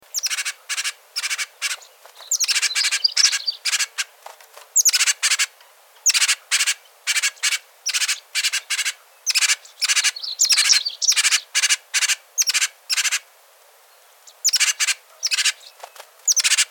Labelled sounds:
Juniper Titmouse (Baeolophus ridgwayi)
- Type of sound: call
- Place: Broad Canyon, San Miguel Co., Colorado, United States
- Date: 2007-05-29 09:10
- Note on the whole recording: calls from an agitated pair near a nest cavity; atypical song from Black-throated Gray Warbler in the background